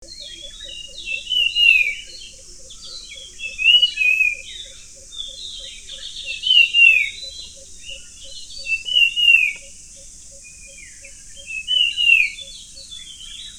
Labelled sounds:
Puff-throated Babbler (Pellorneum ruficeps)
- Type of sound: song
- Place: Paikul Village, Melauli, Goa, India
- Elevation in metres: 100
- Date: 2010-05-06 05:30